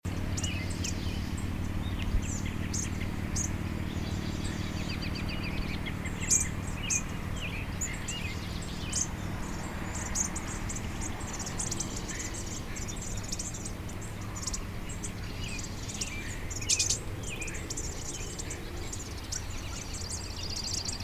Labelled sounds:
American Bushtit (Psaltriparus minimus)
- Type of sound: call
- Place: Swan Lake, Victoria, Vancouver Island, BC, Canada
- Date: 2012-07-07 20:00